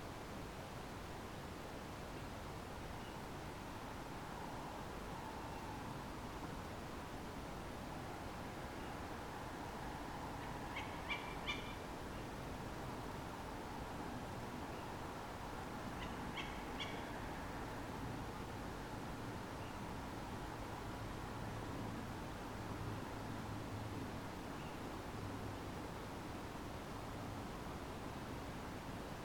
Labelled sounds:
Tawny Owl (Strix aluco)